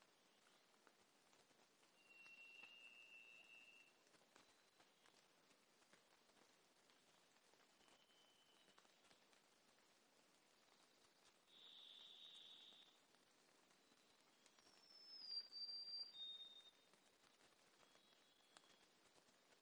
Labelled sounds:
Varied Thrush (Ixoreus naevius)
- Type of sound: song